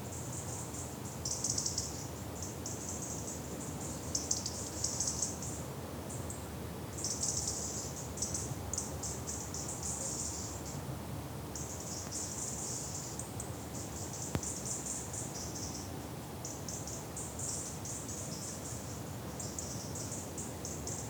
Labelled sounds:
European Robin (Erithacus rubecula)
- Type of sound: call